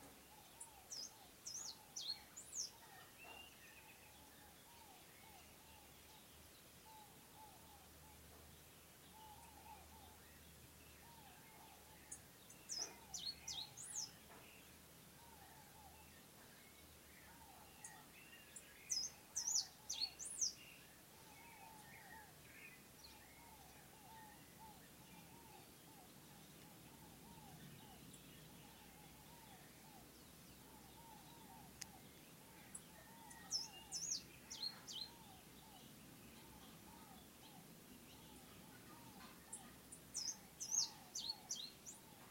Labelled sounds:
Rusty-crowned Ground Sparrow (Melozone kieneri)
- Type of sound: song